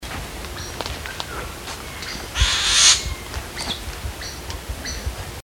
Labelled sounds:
Rufous-naped Bellbird (Aleadryas rufinucha)
- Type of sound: call
- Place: 7 corners, near Tari Gap, Southern Highlands, Papua New Guinea
- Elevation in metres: 2680
- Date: 2006-12-25 06:55
- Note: Seen well. Ref.: NK (B 91-92)